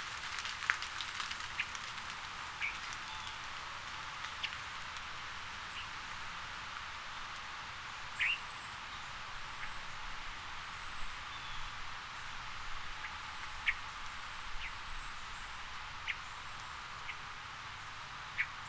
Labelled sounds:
Hermit Thrush (Catharus guttatus)
- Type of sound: call